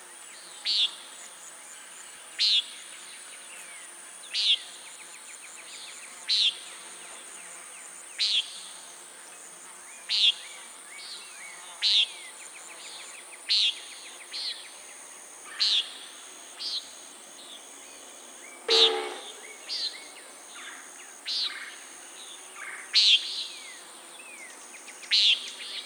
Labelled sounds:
Common Nighthawk (Chordeiles minor)
- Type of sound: flight call